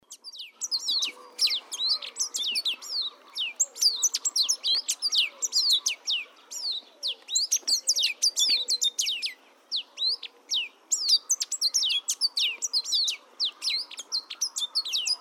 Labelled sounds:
Orinoco Saltator (Saltator orenocensis)
- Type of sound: duet, song
- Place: Hato Pinero, Cojedes, Venezuela
- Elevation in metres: 70
- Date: 2008-01-25 07:20
- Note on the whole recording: Response to playback from pair perched in tree at edge of tree island in llano grassland. Fanning tails and flagging wings over back while singing, sometimes leaning forward. Remained about 1m from one another or less